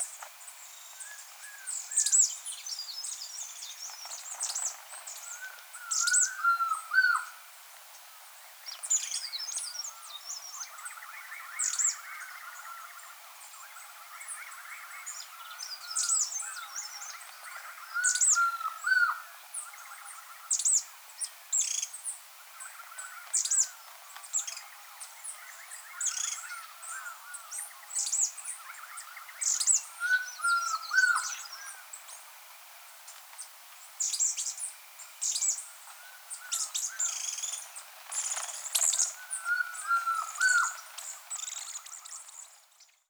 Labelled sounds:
Unstreaked Tit-Tyrant (Uromyias agraphia)
- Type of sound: call